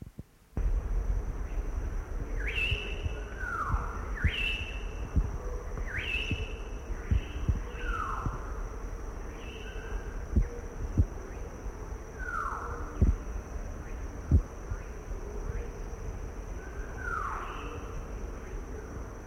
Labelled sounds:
Island Monarch (Monarcha cinerascens)
- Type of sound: call
- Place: Talaud, Indonesia
- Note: Previously published on AVoCet as AV5297. Certainty: slightly less than 100%. ID determined by: not specifically indicated; recordist normally sees birds recorded and indicates if any question. GPS: estimate from Google Earth. Recorded August 19-21, 1996